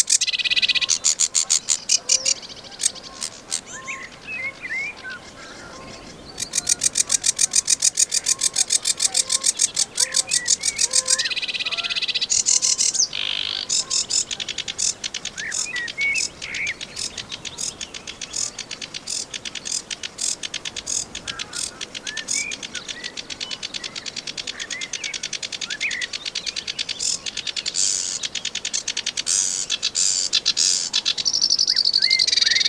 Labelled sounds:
Sedge Warbler (Acrocephalus schoenobaenus)
- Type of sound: song